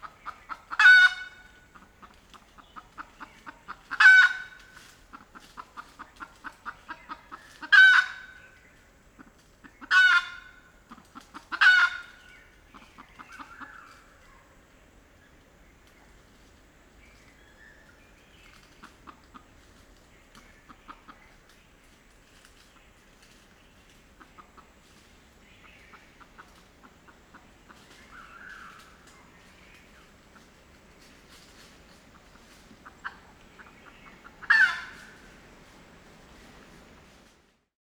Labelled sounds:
Red Junglefowl (Gallus gallus)
- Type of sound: call